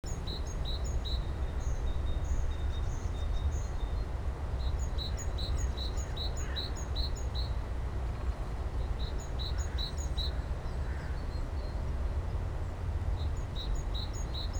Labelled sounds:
Great Tit (Parus major)
- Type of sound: song
- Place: Simferopol, Ukraine
- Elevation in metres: 260
- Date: 2019-03-04 09:00